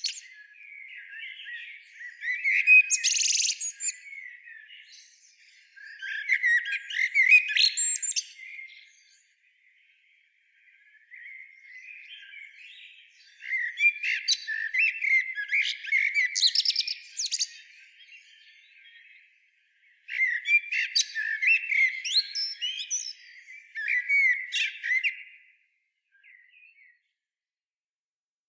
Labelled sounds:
Common Blackbird (Turdus merula)
- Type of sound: song